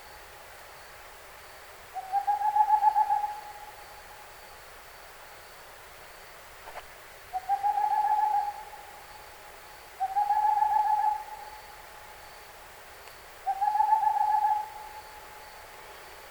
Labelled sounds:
Boreal Owl (Aegolius funereus)
- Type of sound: song